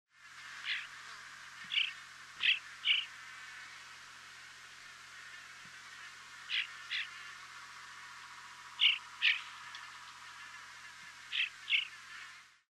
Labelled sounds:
Karoo Chat (Emarginata schlegelii)
- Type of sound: call
- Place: P2250, Tangua, Western Cape, South Africa
- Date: 2017-09-18 07:00